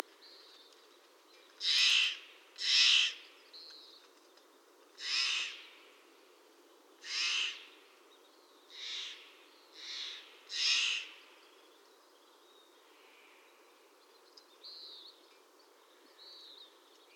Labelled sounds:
Steller's Jay (Cyanocitta stelleri)
- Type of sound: call
- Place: Flagstaff, Coconino County, Arizona, United States
- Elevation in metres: 2400
- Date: 2020-07-18 05:52